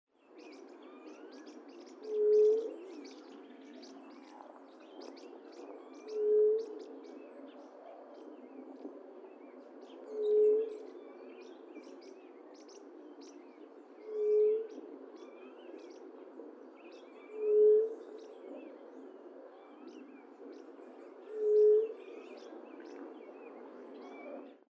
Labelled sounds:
Pallid Dove (Leptotila pallida)
- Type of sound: song
- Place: Mindo, Pichincha, Ecuador
- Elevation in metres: 1200
- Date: 2013-12-05 07:17